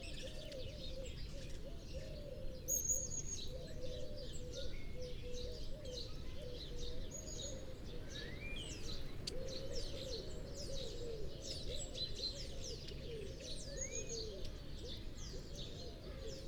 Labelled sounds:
Long-tailed Tit (Aegithalos caudatus)
- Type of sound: call
- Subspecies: rosaceus
- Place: Ryedale District (near Helperthorpe), North Yorkshire, England, United Kingdom
- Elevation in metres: 80
- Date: 2020-03-15 06:21